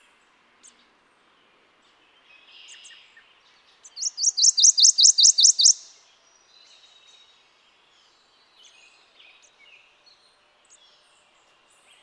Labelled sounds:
Prothonotary Warbler (Protonotaria citrea)